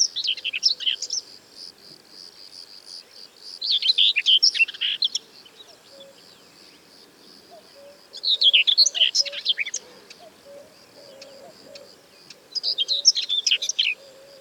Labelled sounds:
Common Whitethroat (Curruca communis)
- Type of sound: song